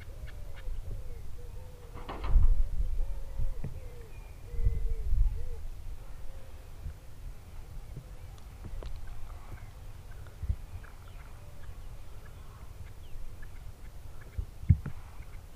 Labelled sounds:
Red-legged Partridge (Alectoris rufa)
- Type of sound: song